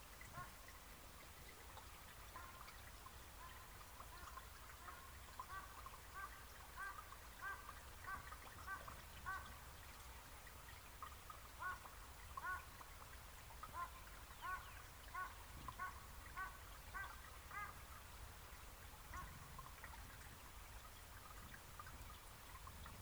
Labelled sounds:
Spanish Imperial Eagle (Aquila adalberti)